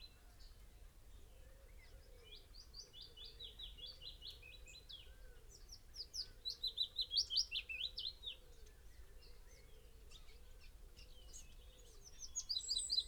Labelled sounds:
Willow Warbler (Phylloscopus trochilus)
- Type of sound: call, song
- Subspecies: trochilus
- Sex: male
- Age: adult
- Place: Ryedale District, (near West Lutton), North Yorkshire, England, United Kingdom
- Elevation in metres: 100
- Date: 2020-04-11 06:50
- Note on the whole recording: Willow warbler song ... call ... dpa 4060s to Zoom H5 ... not filtered ... background noise ... mics clipped to twigs ... taken from extended recording